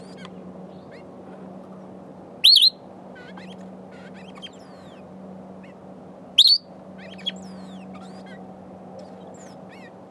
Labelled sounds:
Sombre Greenbul (Andropadus importunus)
- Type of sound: song
- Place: Grahamstown, Western District, Eastern Cape, South Africa
- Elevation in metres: 600
- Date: 2019-05-22 07:30
- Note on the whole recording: Bird seen singing and making the wheezing call all the way through while foraging for berries in a small bush